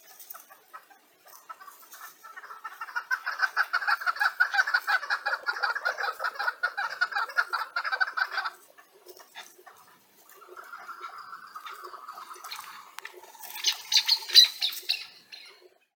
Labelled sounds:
Chukar Partridge (Alectoris chukar)